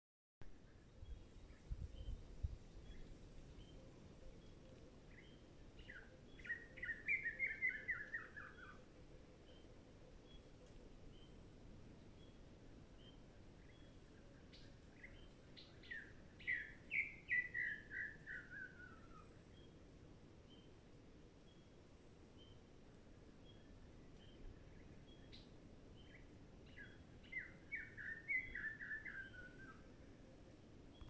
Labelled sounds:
Grey-headed Bristlebill (Bleda canicapillus)
- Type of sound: song
- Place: Robertsport, Commnwealth, Grand Cape Mount, Liberia
- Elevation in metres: 50
- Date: 2022-01-23 08:30